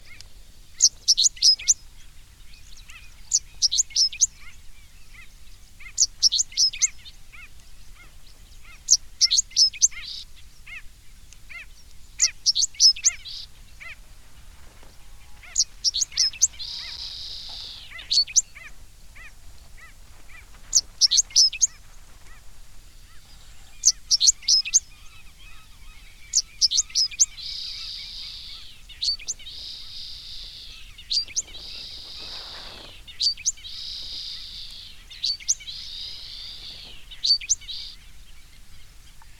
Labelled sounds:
Correndera Pipit (Anthus correndera)
- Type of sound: song
- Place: Mostardas area, Rio Grande do Sul, Brazil
- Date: 2005-08-03 08:30
- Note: ID certainty 100%. (Archiv. tape 379 side B track 27 seq. A)